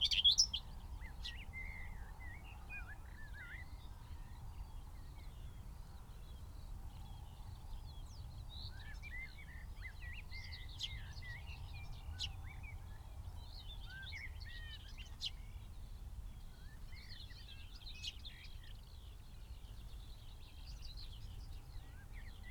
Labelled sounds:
Common Whitethroat (Curruca communis)
- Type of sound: song